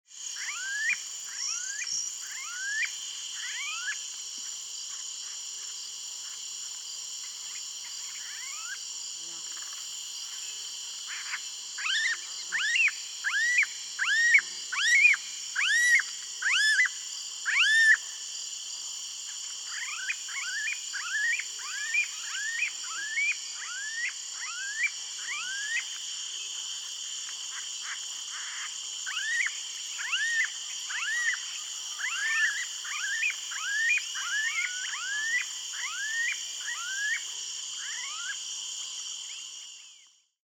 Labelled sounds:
Smooth-billed Ani (Crotophaga ani)
- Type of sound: call
- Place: Mozeskreek area, W Suriname, Suriname
- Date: 2014-03-11 18:00